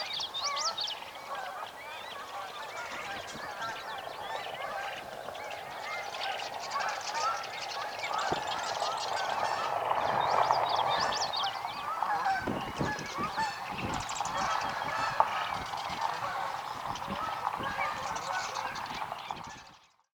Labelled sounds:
Canada Goose (Branta canadensis)
- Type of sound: flight call